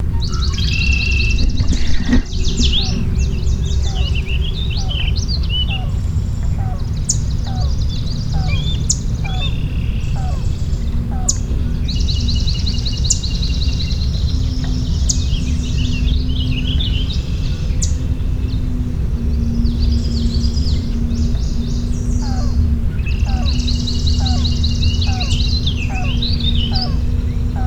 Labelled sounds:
Yellow-billed Cuckoo (Coccyzus americanus)
- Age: adult
- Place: Ford River Township (near Escanaba), Delta County, Michigan, United States
- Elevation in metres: 180
- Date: 2021-06-29 09:30
- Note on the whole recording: Bird was well-hidden in leafy deciduous trees. A fine rain was starting. At 1:22 on the recording, there is silence for 1-second, when I moved closer to the bird, and the next recording was appended to this one. The number of calls in eight groups that were counted varied from 7-11, except for one time, only 2 calls